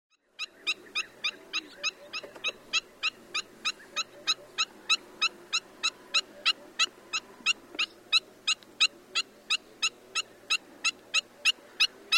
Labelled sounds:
Black-winged Stilt (Himantopus himantopus)
- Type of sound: call
- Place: Mtisdziri, Tbilisi, Georgia
- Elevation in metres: 480
- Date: 2022-05-14 14:30